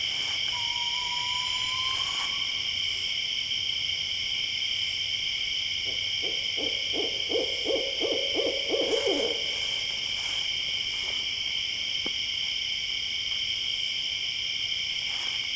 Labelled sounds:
Barred Owl (Strix varia)
- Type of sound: begging call, call, duet, nocturnal flight call
- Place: Wyalusing State Park, Wyalusing (near Prairie du Chien), Crawford County, Wisconsin, United States
- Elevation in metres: 340
- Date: 2021-08-04 21:33